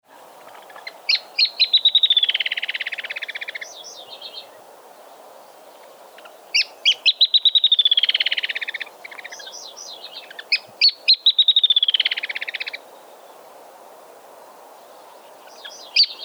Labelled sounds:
Creamy-crested Spinetail (Cranioleuca albicapilla)
- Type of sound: song
- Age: adult
- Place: Santa Teresa, La Convención, Cuzco, Peru
- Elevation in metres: 3600
- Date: 2019-10-09 06:45
- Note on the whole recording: Two individuals singing